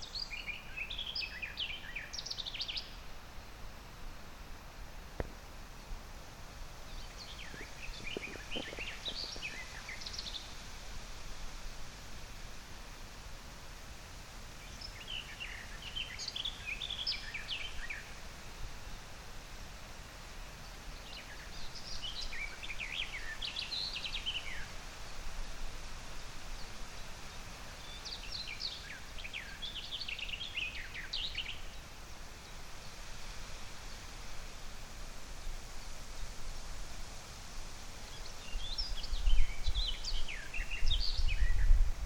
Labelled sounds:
Garden Warbler (Sylvia borin)
- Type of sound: song